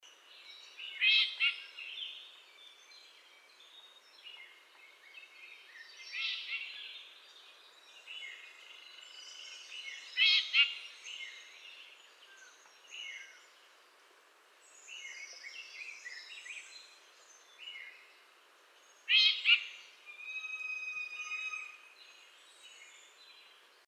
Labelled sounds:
Yellow-throated Nightingale-Thrush (Catharus dryas)
- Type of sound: call
- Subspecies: ovandensis
- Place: Campamento El Triunfo, Chiapas, Mexico
- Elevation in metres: 1900
- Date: 2015-03-26 06:41